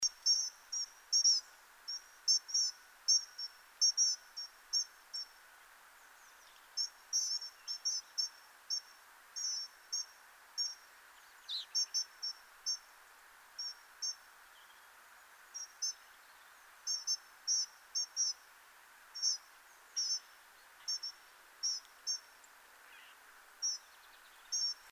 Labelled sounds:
Dunnock (Prunella modularis)
- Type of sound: alarm call, several birds
- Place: Welwyn Hatfield (near Hatfield), Hertfordshire, England, United Kingdom
- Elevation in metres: 80
- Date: 2015-12-16 09:00